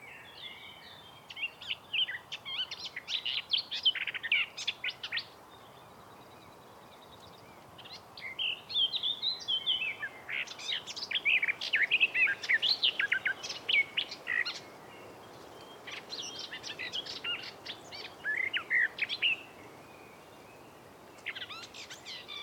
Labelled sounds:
Garden Warbler (Sylvia borin)
- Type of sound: song